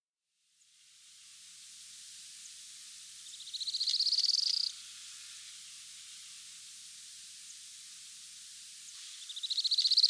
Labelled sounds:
Puna Canastero (Asthenes sclateri)
- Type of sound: song
- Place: Juliaca area, Puno, Peru
- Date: 2009-08-04 06:00
- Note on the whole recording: ID certainty 100%. (Archiv. tape 548 side A track 27 seq. A)